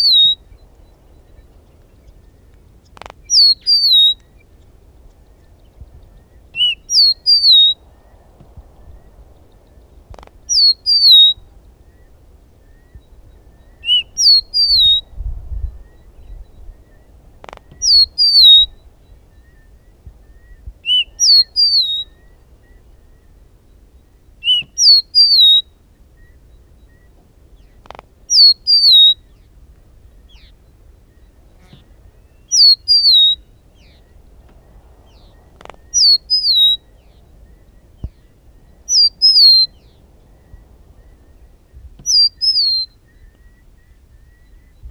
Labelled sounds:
Rufous-naped Lark (Mirafra africana)
- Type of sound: call